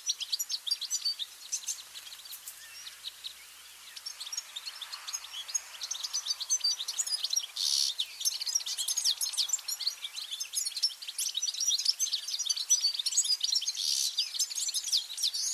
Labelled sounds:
European Goldfinch (Carduelis carduelis)